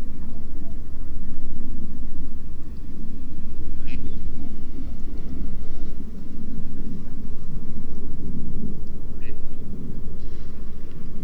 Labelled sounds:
Gadwall (Mareca strepera)
- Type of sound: call, flight call
- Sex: male
- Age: adult
- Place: Tacumshin Lake (East End), County Wexford, Ireland
- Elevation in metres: 0
- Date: 2023-05-20 23:30